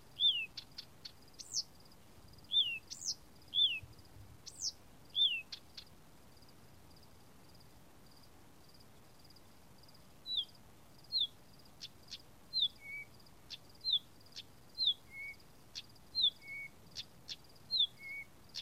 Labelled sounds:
Blyth's Reed Warbler (Acrocephalus dumetorum)
- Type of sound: song